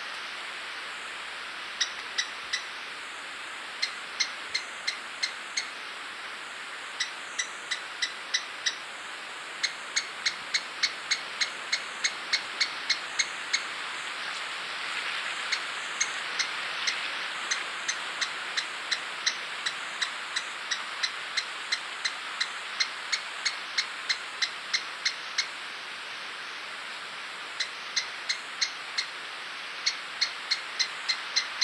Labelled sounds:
Helmeted Pygmy Tyrant (Lophotriccus galeatus)
- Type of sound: call